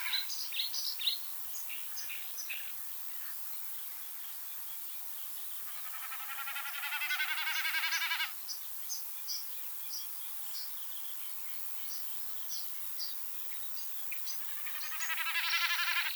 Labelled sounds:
Common Snipe (Gallinago gallinago)